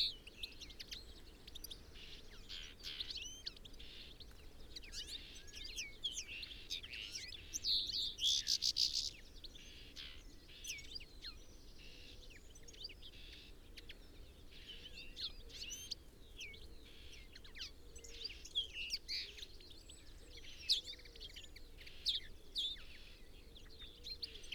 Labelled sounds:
European Goldfinch (Carduelis carduelis)